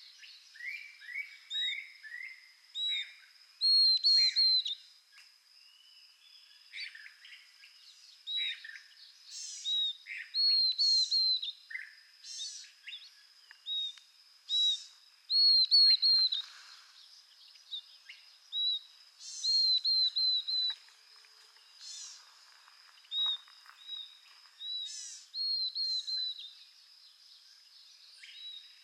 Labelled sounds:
Northern Beardless Tyrannulet (Camptostoma imberbe)
- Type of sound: dawn song